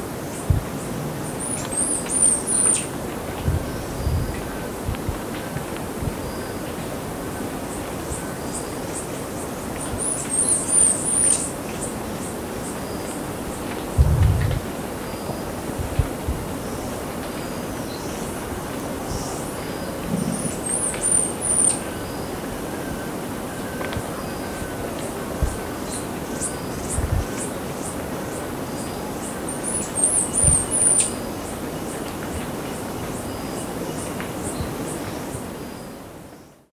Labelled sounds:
Chestnut-capped Brushfinch (Arremon brunneinucha)
- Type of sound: song